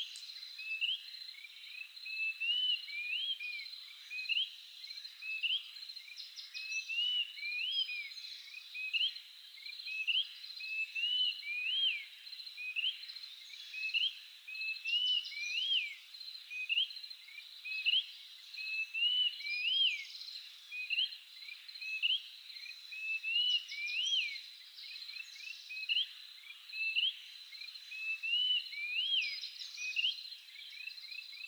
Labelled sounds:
Greater Pewee (Contopus pertinax)
- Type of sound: dawn song